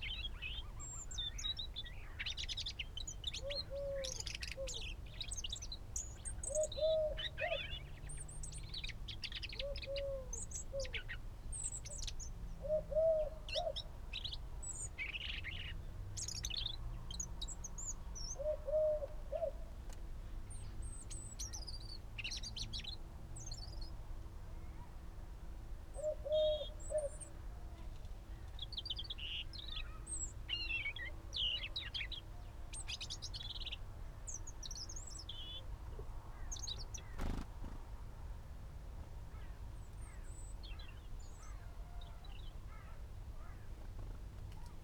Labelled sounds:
European Robin (Erithacus rubecula)
- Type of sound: subsong